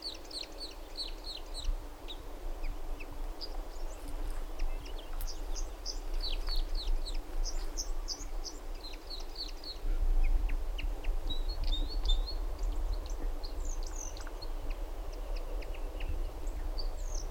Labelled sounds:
Red Crossbill (Loxia curvirostra)